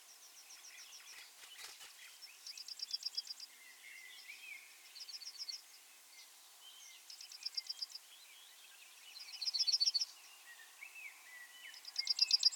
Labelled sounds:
Yellowhammer (Emberiza citrinella)
- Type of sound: song
- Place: Hov, Uppsala, Uppsala län, Sweden
- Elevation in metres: 30
- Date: 2023-05-19 03:47
- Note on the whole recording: HPF3000